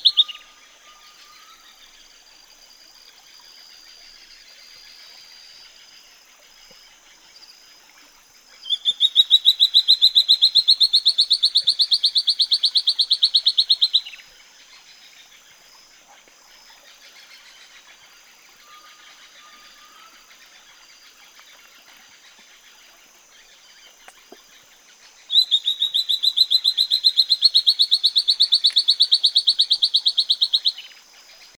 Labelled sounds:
Silvered Antbird (Sclateria naevia)
- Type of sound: canto